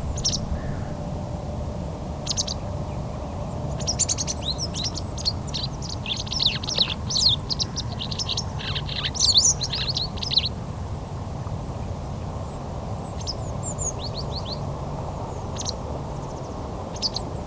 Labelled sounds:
White Wagtail (Motacilla alba)
- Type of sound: autumn singing